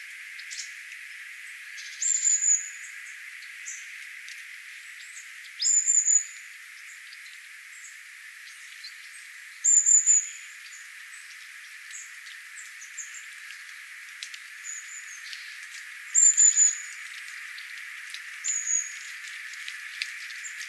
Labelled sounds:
Long-tailed Tit (Aegithalos caudatus)